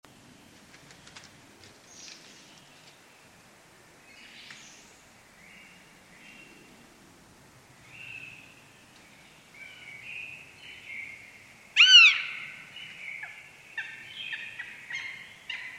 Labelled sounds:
Northern Goshawk (Accipiter gentilis)
- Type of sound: call, song
- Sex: female, male
- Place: Protected species, locality unspecified, Sweden
- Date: 2019-04-07 19:39
- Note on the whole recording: I assume this is Accipiter gentilis (Goshawk), but it would be nice with a confirmation as I didn't see the birds. Clearly two birds calling in chorus, so likely a couple. I interpret initial wing sounds as one of the birds flying in and cooperativly sitting down closer to the recorder while calling